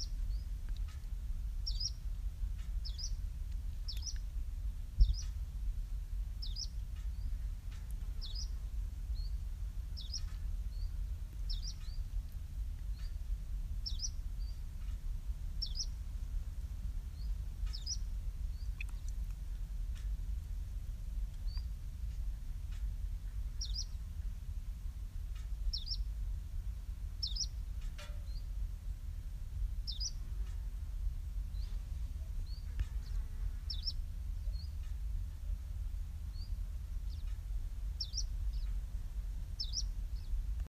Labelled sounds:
Hume's Leaf Warbler (Phylloscopus humei)
- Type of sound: call